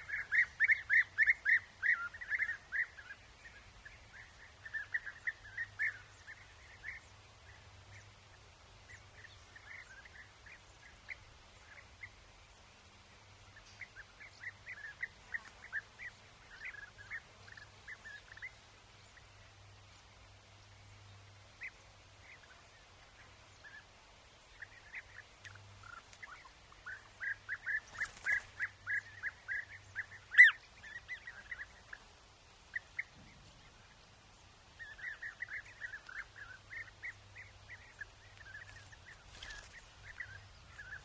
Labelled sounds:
European Bee-eater (Merops apiaster)